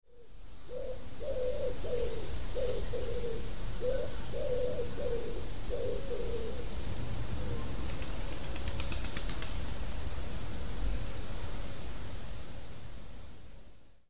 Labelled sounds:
Common Wood Pigeon (Columba palumbus)
- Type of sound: song
- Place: Shanklin, Isle of Wight, England, United Kingdom
- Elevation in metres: 60
- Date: 2014-07-09 11:41